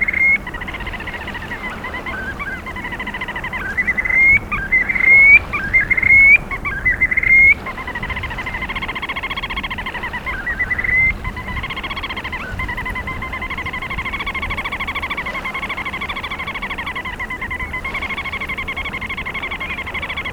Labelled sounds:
Terek Sandpiper (Xenus cinereus)